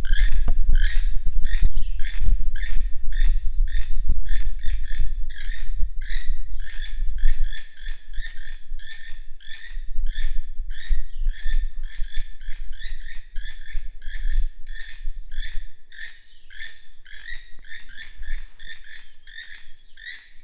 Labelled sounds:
Keel-billed Toucan (Ramphastos sulfuratus)
- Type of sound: song